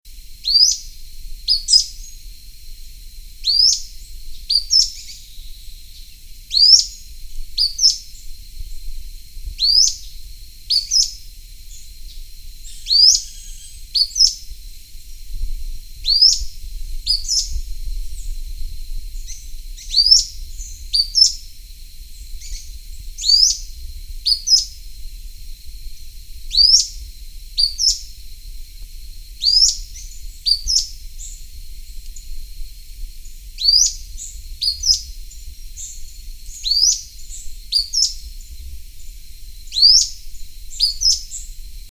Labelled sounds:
Grey-bellied Spinetail (Synallaxis cinerascens)
- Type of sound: song
- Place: Foz Rio Monte Alegre, Chapecó, Santa Catarina, Brazil
- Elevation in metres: 500
- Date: 2010-04-16 08:20